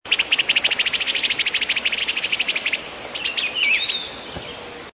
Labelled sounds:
Forbes's Blackbird (Anumara forbesi)
- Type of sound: call
- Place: Mata do Xanguá 3, Us. Trapiche, Rio Formoso, Pernambuco, Brazil
- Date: 2006-12-16